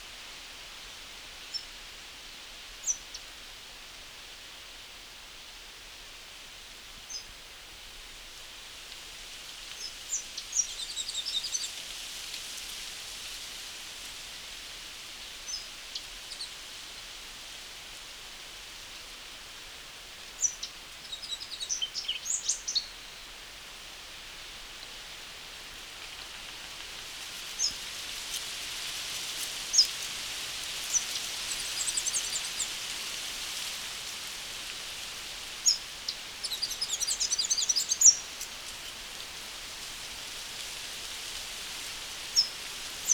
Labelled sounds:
Western Miombo Sunbird (Cinnyris gertrudis)